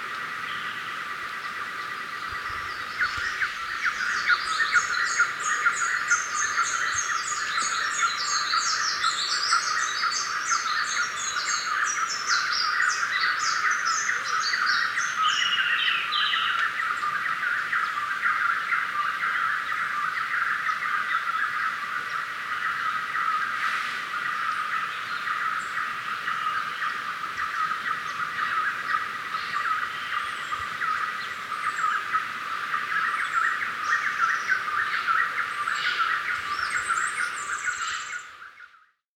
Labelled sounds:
Chestnut Wood Quail (Odontophorus hyperythrus)
- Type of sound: duet